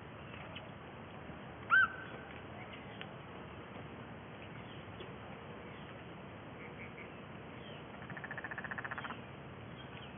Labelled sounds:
Mangrove Cuckoo (Coccyzus minor)
- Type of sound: within throat vocalisations
- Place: Morón, Ciego de Ávila, Cuba
- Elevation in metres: 10
- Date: 2014-12-25 07:40
- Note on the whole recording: Location on map very approximate. Recording of Mangrove Cuckoo played a few times, and after about five minutes bird flew into tree about 15m from road, where it sat and made these sub-vocal noises - we could see its throat moving. Then flew over road and landed on other side, where it did not vocalise. Was present for ~20 minutes. Recording contains vehicle noise and voices, though it was filtered to remove very high/low frequency sounds